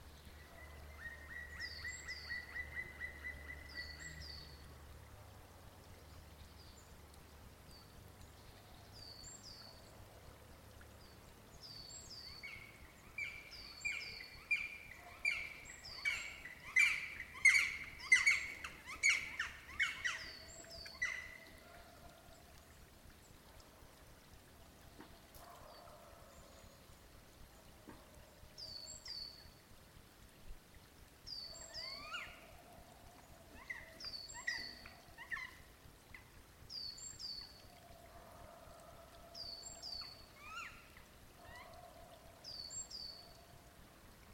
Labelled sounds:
Black Woodpecker (Dryocopus martius)